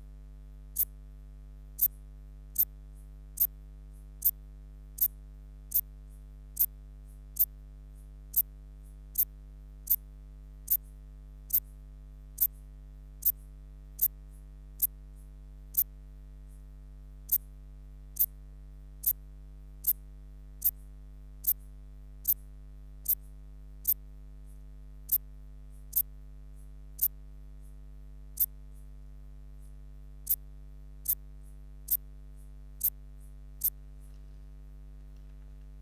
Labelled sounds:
Uvarov's Marbled Bush-cricket (Eupholidoptera uvarovi)
- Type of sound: calling song